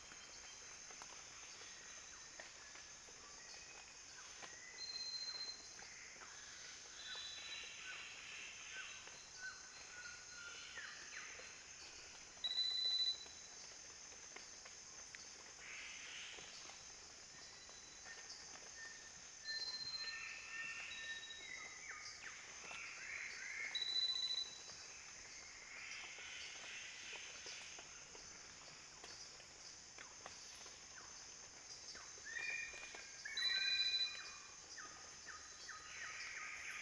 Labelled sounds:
Standardwing (Semioptera wallacii)
- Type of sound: song